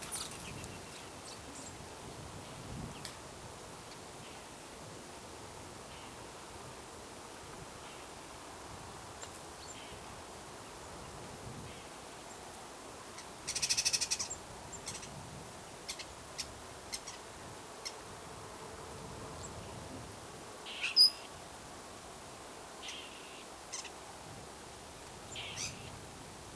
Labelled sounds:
Common Starling (Sturnus vulgaris)